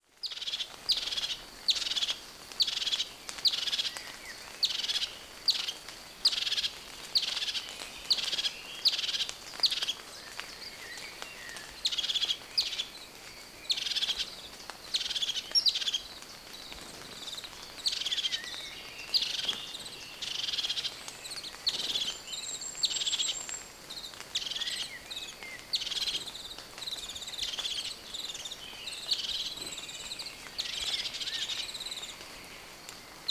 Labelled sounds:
European Crested Tit (Lophophanes cristatus)
- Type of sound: call, display call
- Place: Arzenc-d'Apcher, Lozère, Languedoc-Roussillon Midi-Pyrénées, France
- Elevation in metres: 1100
- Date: 2016-06-04 19:45